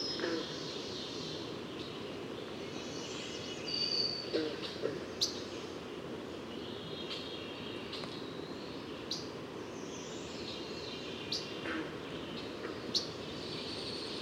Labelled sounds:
Least Flycatcher (Empidonax minimus)